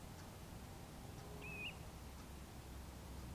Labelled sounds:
Common Ringed Plover (Charadrius hiaticula)
- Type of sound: nocturnal flight call
- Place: Looze, Yonne, Bourgogne-Franche-Comté, France
- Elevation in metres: 130
- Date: 2020-10-08 03:27
- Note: Merci Hubert Pottiau et François Bouzendorf pour l'aide à la détermination